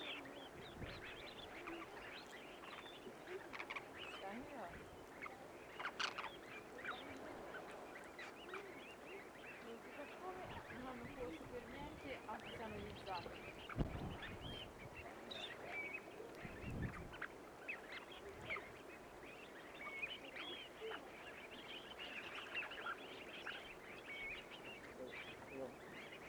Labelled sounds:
Dunlin (Calidris alpina)